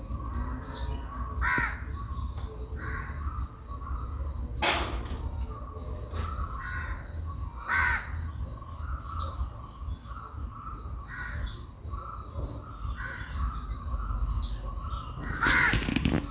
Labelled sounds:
Greenish Warbler (Phylloscopus trochiloides)
- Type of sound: call
- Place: Ernakulam (near Ayyampuzha), Kerala, India
- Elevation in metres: 60
- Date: 2023-11-13 08:00